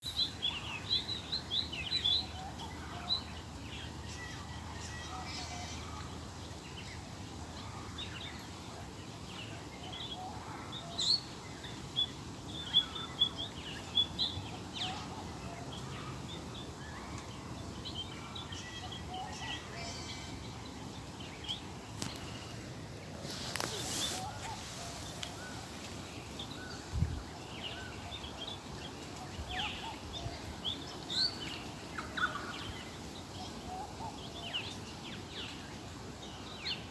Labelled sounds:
Chestnut-breasted Mannikin (Lonchura castaneothorax)
- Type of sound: song
- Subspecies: castaneothorax
- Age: adult
- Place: Nightcliff, Darwin Municipality, Northern Territory, Australia
- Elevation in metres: 10
- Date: 2021-09-11 17:53